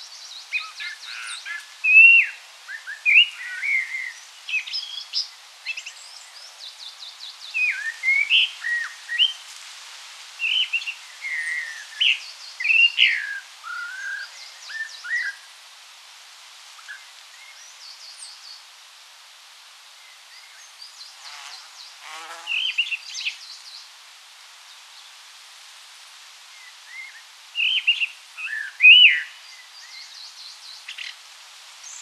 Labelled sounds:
Chinese Thrush (Turdus mupinensis)
- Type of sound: song